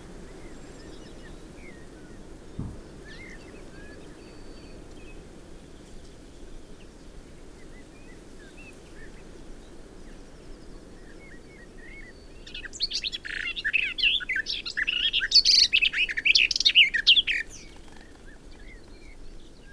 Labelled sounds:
Garden Warbler (Sylvia borin)
- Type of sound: song